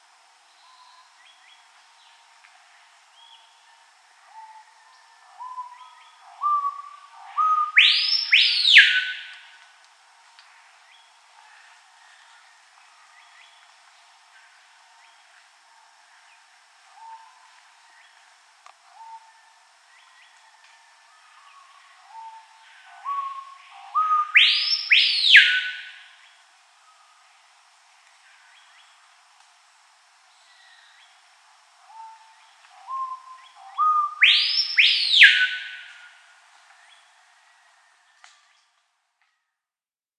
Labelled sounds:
Screaming Piha (Lipaugus vociferans)
- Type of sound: song